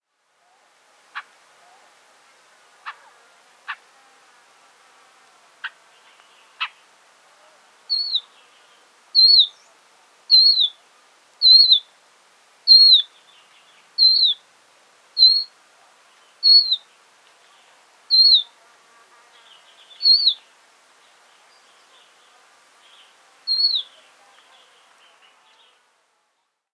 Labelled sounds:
Siberian Rubythroat (Calliope calliope)
- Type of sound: call
- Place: Phu Chi Fah, Tambon Tap Tao, Amphoe Thoeng, Chang Wat Chiang Rai, Thailand
- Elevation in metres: 1600
- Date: 2022-12-03 16:00
- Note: Same individual as XC769373, responding to playback of itself